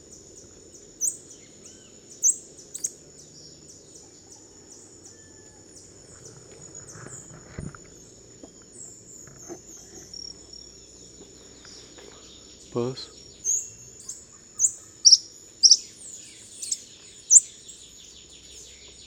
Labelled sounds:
Scaly-breasted Hummingbird (Phaeochroa cuvierii)
- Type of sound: song